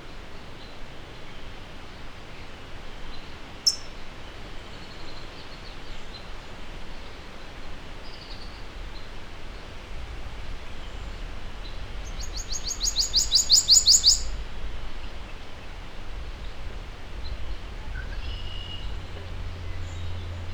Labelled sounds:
Prothonotary Warbler (Protonotaria citrea)
- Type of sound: song